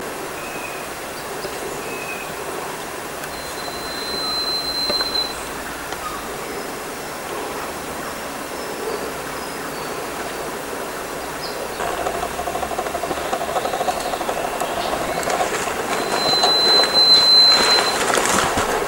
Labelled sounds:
Wattled Ploughbill (Eulacestoma nigropectus)
- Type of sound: song
- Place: near Kumul Lodge, Enga province, Papua New Guinea
- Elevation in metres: 2800
- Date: 2008-08-19 09:40